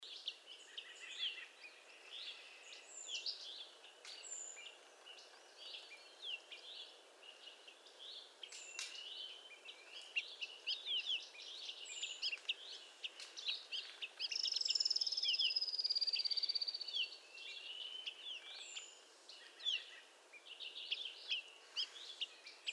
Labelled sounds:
Olive Warbler (Peucedramus taeniatus)
- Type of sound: call
- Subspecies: arizonae
- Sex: male
- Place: Mesa El Campanero, Yécora, Sonora, Mexico
- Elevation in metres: 2100
- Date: 2018-05-17 05:57
- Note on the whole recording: three birds in extended period of chasing each other, two adult males and one "female", giving hard tip calls (e.g., after 0:31), clear pew calls, and an occasional different set of notes, e.g., after 1:09 (an interaction chatter song); medium height among pines; most energized after 0:54 to about 1:17; even some audible wingbeats after 1:01 (filtering reduced for that purpose)